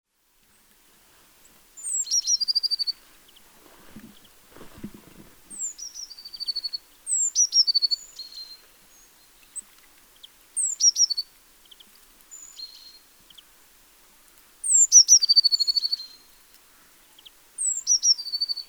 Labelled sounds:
Eurasian Blue Tit (Cyanistes caeruleus)
- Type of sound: song
- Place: Middle Vistula, Łomianki, Warsaw, Poland
- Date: 2010-01-31 14:30